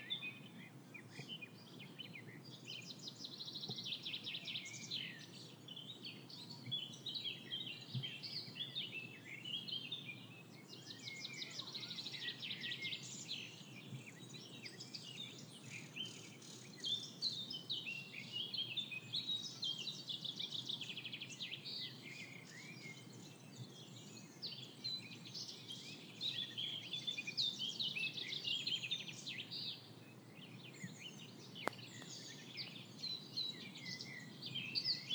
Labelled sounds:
Eurasian Blackcap (Sylvia atricapilla)